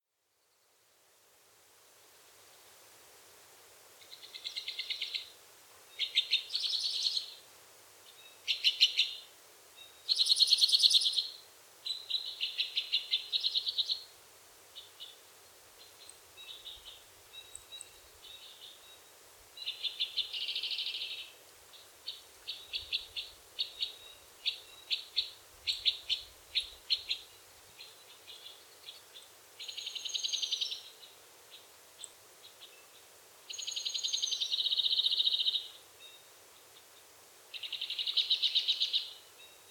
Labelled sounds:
Two-barred Crossbill (Loxia leucoptera)
- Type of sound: call, song
- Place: Överrödå, Umeå, Västerbottens län, Sweden
- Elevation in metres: 280
- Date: 2020-02-25 09:30